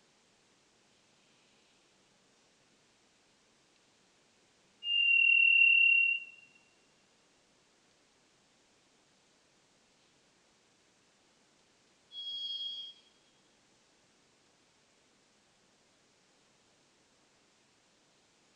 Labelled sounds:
Varied Thrush (Ixoreus naevius)
- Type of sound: song